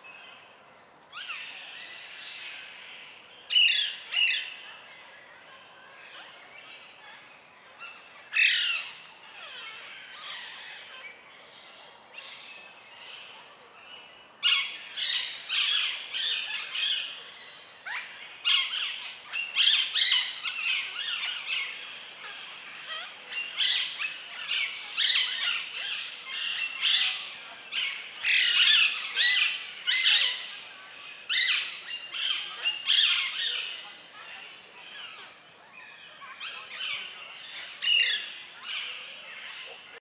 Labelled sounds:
Alexandrine Parakeet (Psittacula eupatria)
- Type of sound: call